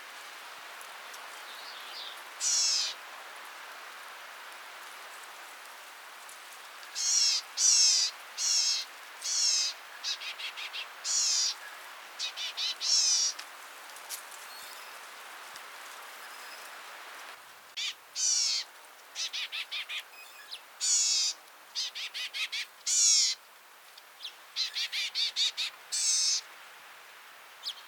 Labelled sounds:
California Gnatcatcher (Polioptila californica)
- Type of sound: call